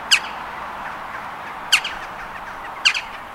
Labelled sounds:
Western Jackdaw (Coloeus monedula)
- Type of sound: call
- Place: Best Western Hotel in Skara, Sweden
- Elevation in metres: 120
- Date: 2019-04-19 15:00